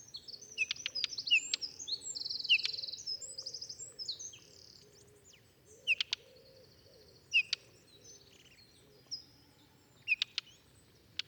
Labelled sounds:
Whinchat (Saxicola rubetra)
- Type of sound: alarm call